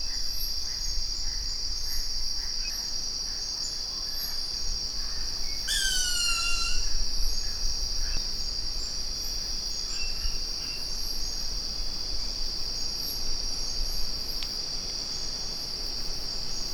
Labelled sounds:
Fearful Owl (Asio solomonensis)